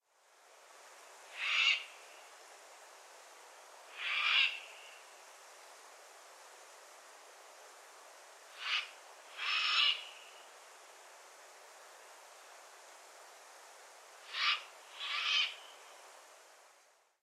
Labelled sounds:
Sulphur-crested Cockatoo (Cacatua galerita)
- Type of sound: call
- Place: Blue Mountains National Park, New South Wales, Australia
- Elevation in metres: 550
- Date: 2013-07-01 14:00
- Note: Group of birds along a gorge. Recording modified: considerable noise removal (flowing water in the background), high-pass filtering